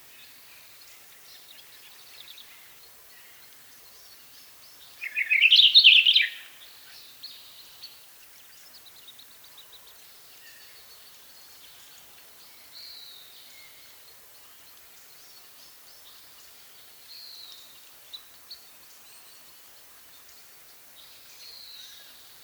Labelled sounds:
Purple Finch (Haemorhous purpureus)
- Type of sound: song